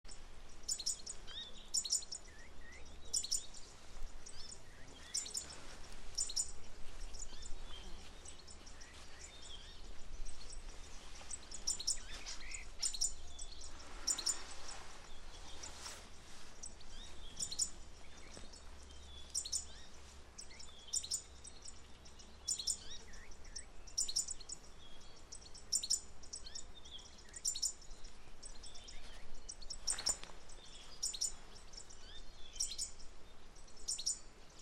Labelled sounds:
Lesser Violetear (Colibri cyanotus)
- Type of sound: song
- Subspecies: crissalis
- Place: Huánuco: Paty Trail, Peru
- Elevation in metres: 2300
- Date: 2016-08-06 10:30
- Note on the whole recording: Perched at the edge of a small-holder clearing with a tomato crop